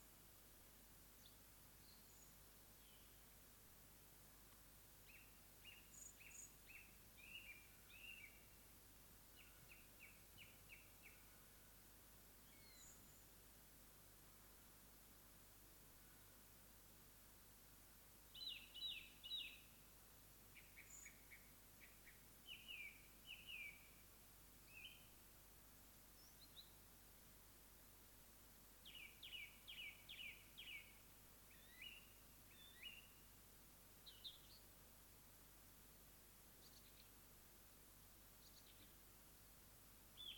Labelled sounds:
Song Thrush (Turdus philomelos)
- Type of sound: song